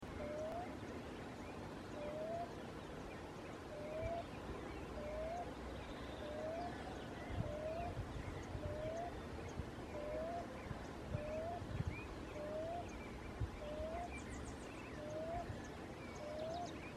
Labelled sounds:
Common Ground Dove (Columbina passerina)
- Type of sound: song
- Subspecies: quitensis
- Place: Yachay Botanical Garden (near Urcuqui), San Miguel de Urcuqui, Imbabura, Ecuador
- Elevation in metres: 2300
- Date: 2021-01-25 09:40